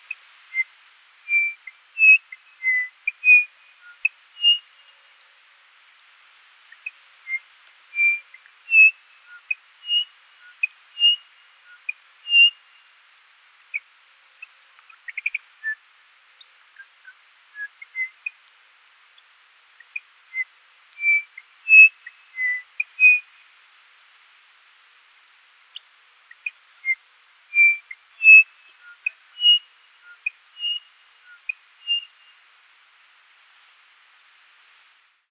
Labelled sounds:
Tawny-crowned Honeyeater (Gliciphila melanops)